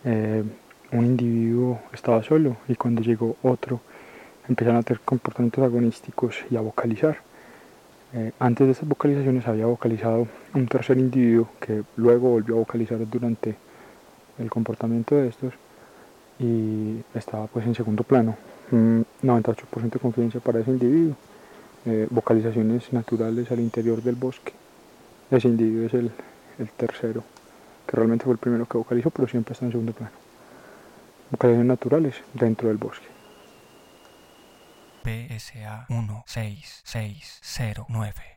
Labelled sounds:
Rufous-headed Pygmy Tyrant (Pseudotriccus ruficeps)
- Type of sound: song